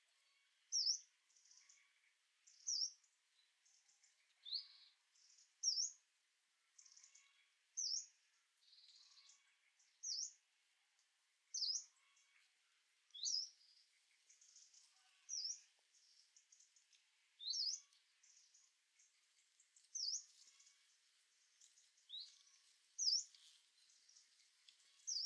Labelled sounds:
Yellow-browed Warbler (Phylloscopus inornatus)
- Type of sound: call